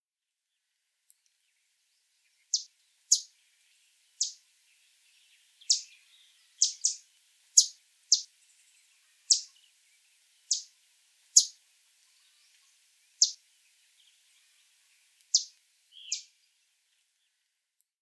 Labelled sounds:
Mangrove Warbler (Setophaga petechia)
- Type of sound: alarm call
- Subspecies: rufopileata
- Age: adult
- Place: Lake Goto, Bonaire, Netherlands
- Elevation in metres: 10
- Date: 2021-08-02 11:41